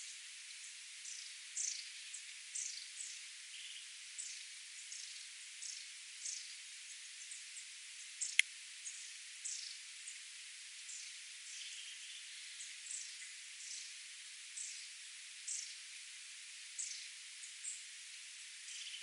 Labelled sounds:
Long-tailed Tit (Aegithalos caudatus)